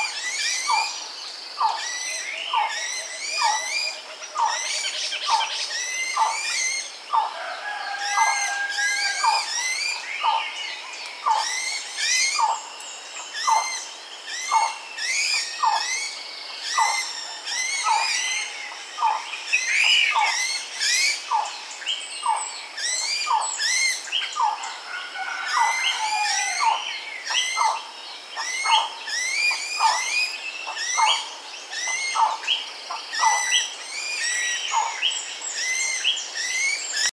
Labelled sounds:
Cebu Hawk-Owl (Ninox rumseyi)
- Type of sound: call